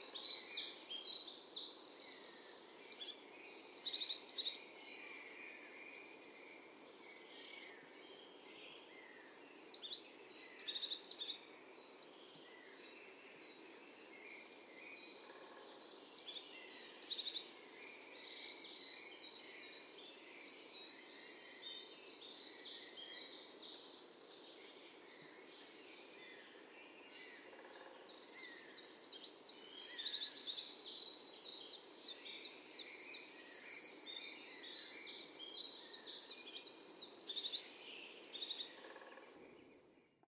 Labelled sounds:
European Crested Tit (Lophophanes cristatus)